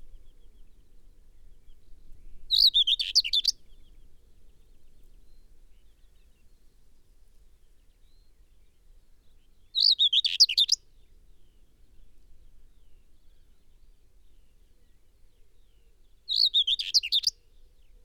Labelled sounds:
Common Whitethroat (Curruca communis)
- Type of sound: song